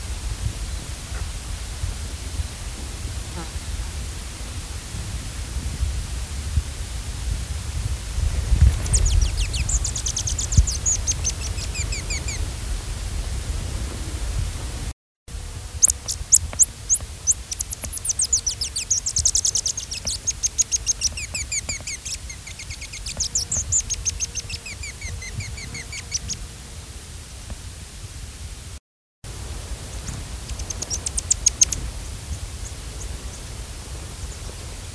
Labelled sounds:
Blue-throated Hillstar (Oreotrochilus cyanolaemus)
- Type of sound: song